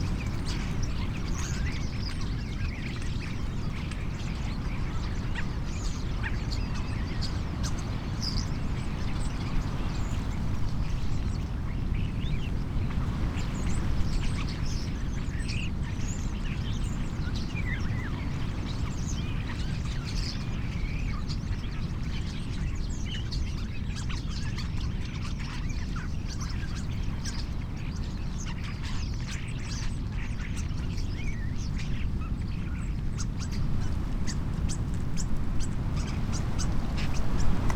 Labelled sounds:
Common Starling (Sturnus vulgaris)